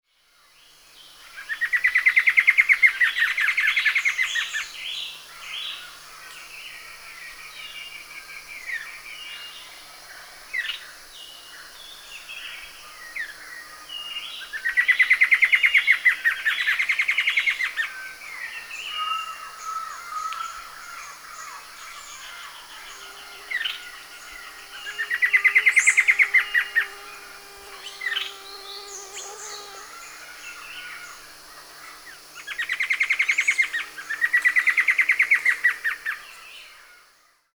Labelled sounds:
Large-billed Antwren (Herpsilochmus longirostris)
- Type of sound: canto
- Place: Pousada Pequi - Trilha Beira-Rio, Brazil
- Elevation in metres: 135
- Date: 2019-06-28 08:05
- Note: Casal